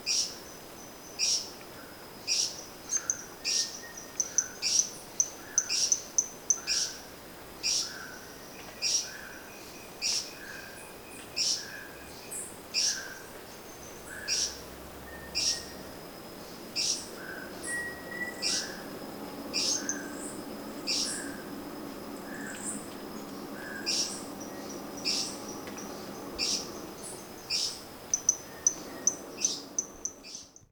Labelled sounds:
White-whiskered Hermit (Phaethornis yaruqui)